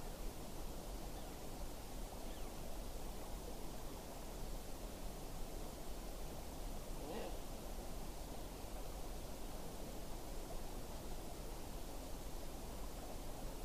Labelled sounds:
Eurasian Eagle-Owl (Bubo bubo)